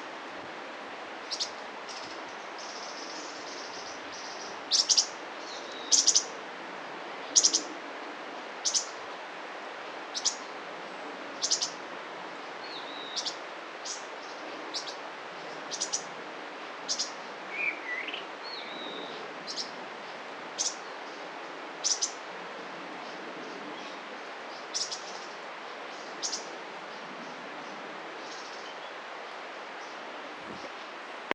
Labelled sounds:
Huet's Fulvetta (Alcippe hueti)